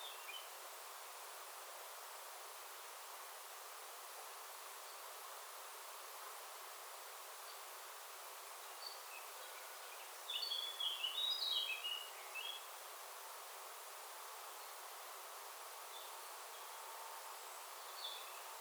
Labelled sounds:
Eurasian Blackcap (Sylvia atricapilla)